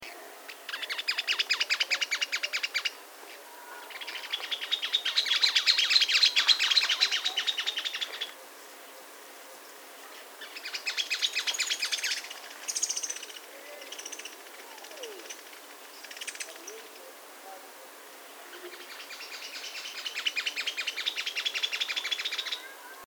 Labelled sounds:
Dusky-tailed Canastero (Pseudasthenes humicola)
- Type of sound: song
- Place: PN La Campana, Chile
- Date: 2010-02-12 07:30
- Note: song and duet song from a pair of birds